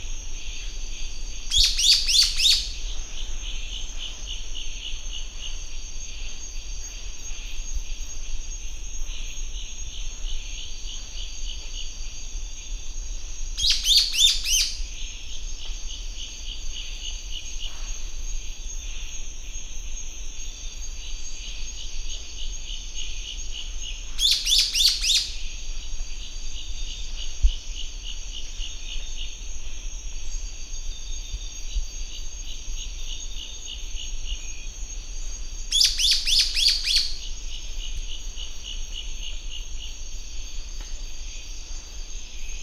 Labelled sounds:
Black-billed Scythebill (Campylorhamphus falcularius)
- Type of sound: song
- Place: Bandeira, Minas Gerais, Brazil
- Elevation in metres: 400
- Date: 2016-09-20 18:00